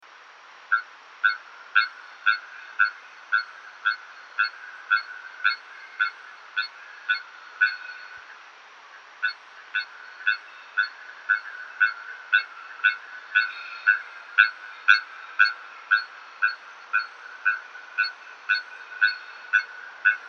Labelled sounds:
Bearded Bellbird (Procnias averano)
- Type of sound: song?
- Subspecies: carnobarba
- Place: La Escalera, Bolívar, Venezuela
- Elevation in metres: 1400
- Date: 2009-03-03